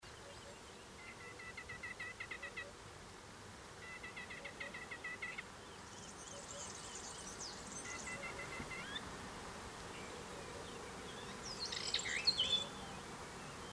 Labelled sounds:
Sardinian Warbler (Curruca melanocephala)
- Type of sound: call, song
- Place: La Socarrada, Bellaguarda, Catalunya, Spain
- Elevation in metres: 600
- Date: 2024-04-13 08:00